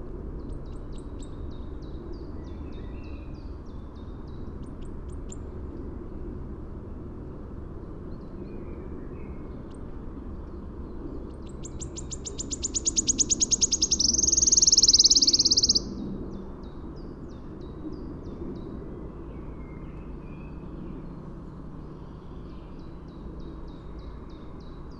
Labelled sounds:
Wood Warbler (Phylloscopus sibilatrix)
- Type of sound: song